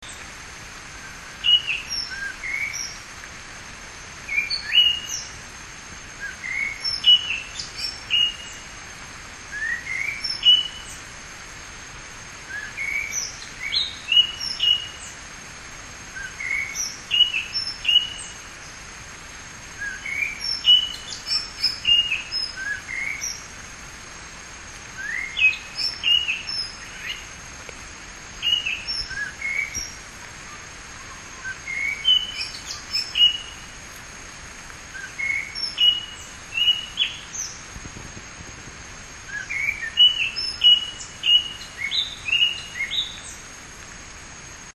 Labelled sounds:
Abyssinian Ground Thrush (Geokichla piaggiae)
- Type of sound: song
- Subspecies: piaggiae
- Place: Kericho Tea Estates, Kenya
- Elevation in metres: 2025
- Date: 2011-01-17 15:00